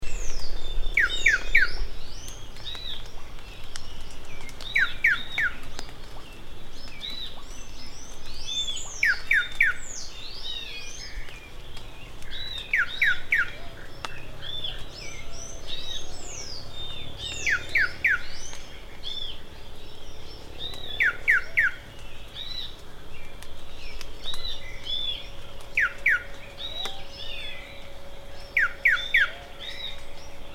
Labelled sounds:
Long-billed Wren (Cantorchilus longirostris)
- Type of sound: call
- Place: Reserva Ecológica de Guapi Açu (REGUA), RJ, Brazil
- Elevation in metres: 30
- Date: 2014-09-24 05:30
- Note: Sample of sweet call notes from bird in early secondary growth around main wetland pond